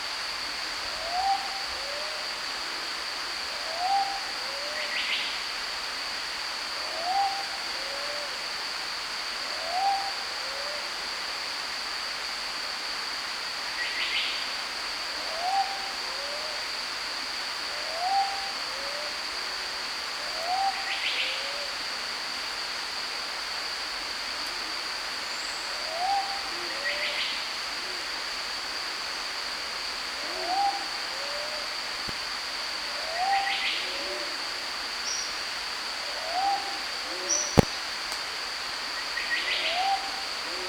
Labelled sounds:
Timor Cuckoo-Dove (Macropygia magna)
- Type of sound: song
- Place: Mt Taur, ROmang Island, Maluku Barat Daya, Maluku, Indonesia
- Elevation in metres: 550
- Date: 2010-10-15 12:00
- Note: Unusual 2 note call